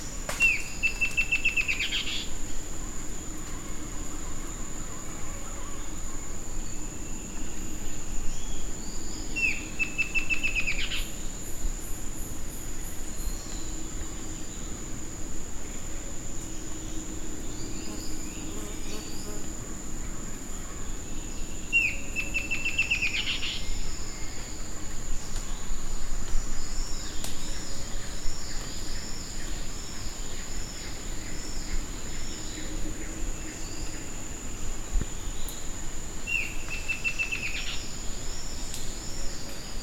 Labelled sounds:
Spix's Warbling Antbird (Hypocnemis striata)
- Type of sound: song
- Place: Floresta Nacional do Tapajós, Brazil
- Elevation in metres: 150
- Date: 2017-07-27 07:45